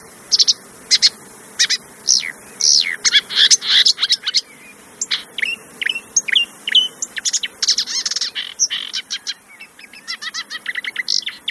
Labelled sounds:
Marsh Warbler (Acrocephalus palustris)
- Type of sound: song